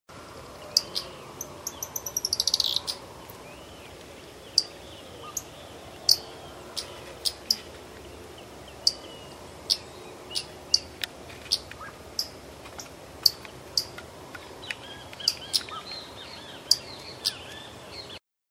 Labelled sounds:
Fork-tailed Flycatcher (Tyrannus savana)
- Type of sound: song
- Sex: female, male
- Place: Terezópolis de Goiás, Fazenda Santa Branca Ecoturismo, Goiás, Brazil
- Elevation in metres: 800
- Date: 2017-08-04 06:44